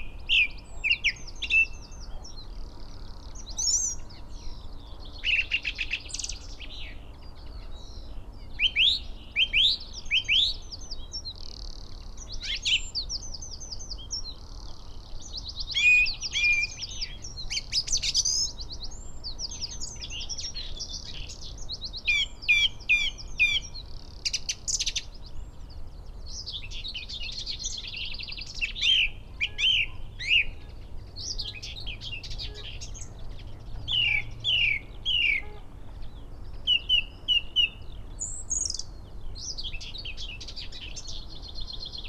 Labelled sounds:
Song Thrush (Turdus philomelos)
- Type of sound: song